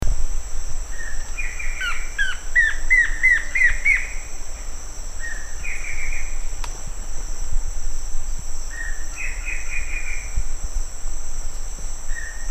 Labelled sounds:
Blackish Antbird (Cercomacroides nigrescens)
- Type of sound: call, song
- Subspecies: approximans
- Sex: female, male
- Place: Rio Juinão, Fontanilhas, Juína, Mato Grosso, Brazil
- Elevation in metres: 260
- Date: 2012-01-16 14:00